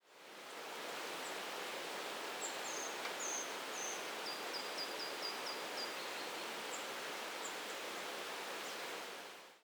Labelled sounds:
Short-toed Treecreeper (Certhia brachydactyla)
- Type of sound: call
- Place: Gemeinde Schlins (near Schlins), Feldkirch, Vorarlberg, Austria
- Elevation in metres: 550
- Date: 2021-12-14 13:00